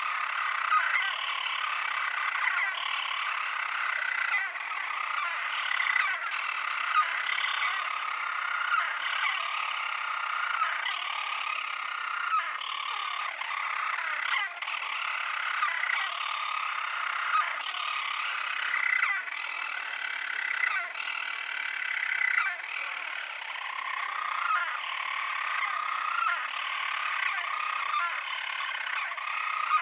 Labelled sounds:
European Storm Petrel (Hydrobates pelagicus)
- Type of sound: song